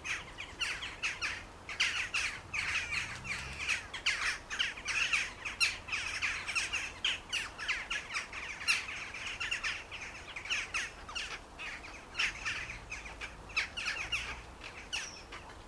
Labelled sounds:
Western Jackdaw (Coloeus monedula)
- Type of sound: call